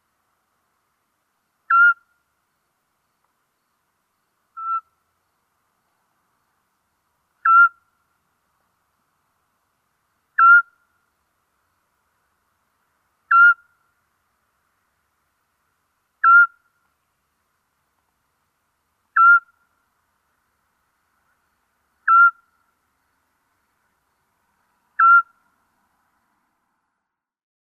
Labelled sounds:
Eurasian Scops Owl (Otus scops)
- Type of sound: song